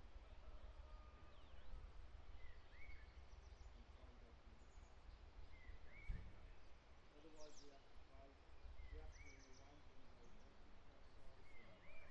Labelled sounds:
Black-rumped Magpie (Pica bottanensis)
- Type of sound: call